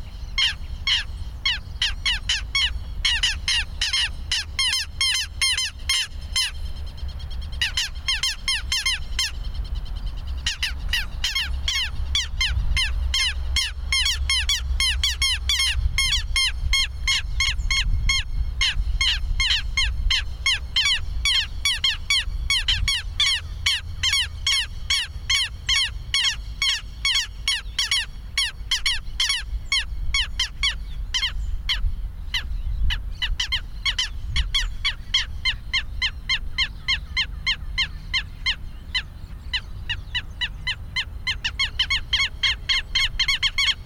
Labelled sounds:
Southern Lapwing (Vanellus chilensis)
- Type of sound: song